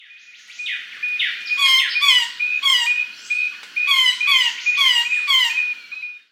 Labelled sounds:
Belford's Melidectes (Melidectes belfordi)
- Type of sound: call
- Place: near Kumul Lodge, Enga province, Papua New Guinea
- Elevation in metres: 2400
- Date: 2012-07-24 07:30